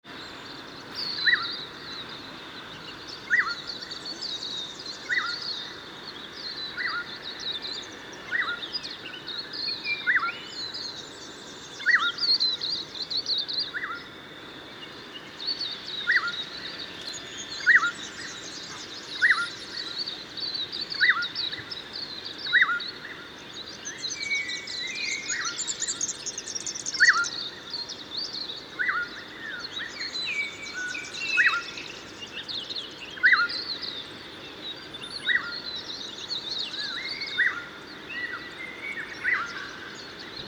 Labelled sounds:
Little Friarbird (Philemon citreogularis)
- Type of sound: call
- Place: Deniliquin, NSW, Australia
- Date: 2011-12-19 05:50